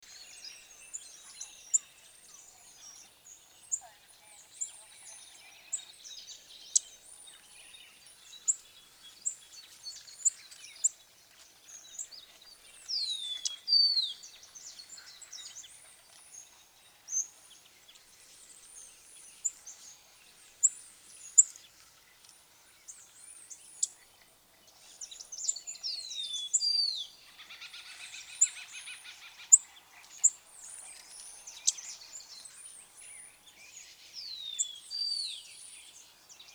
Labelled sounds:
Townsend's Warbler (Setophaga townsendi)
- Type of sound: call, flight call
- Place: Tzontehuitz, Chiapas, Mexico
- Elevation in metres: 2700
- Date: 2015-04-02 07:00
- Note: natural vocalization; flight calls and contact calls from a male bird foraging near the top of a bush on a scrubby, humid slope surrounded by cloudforest